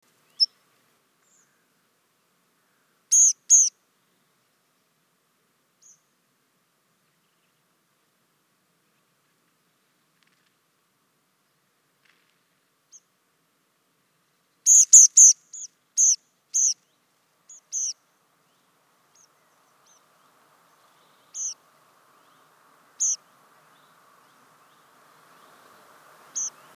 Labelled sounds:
Tree Pipit (Anthus trivialis)
- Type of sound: call
- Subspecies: trivialis
- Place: Forêt Domaniale des Trois Pignons (near Arbonne-la-Forêt), Seine-et-Marne, Île-de-France, France
- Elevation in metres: 70
- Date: 2013-08-23 09:00
- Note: Two birds, but only on is not far from me. Migratory halt. First perched, and then flying off. Two kinds of calls: first a "si", generally uttered near nest, but too in migratory flight; and after, a lot of traditionnal flight calls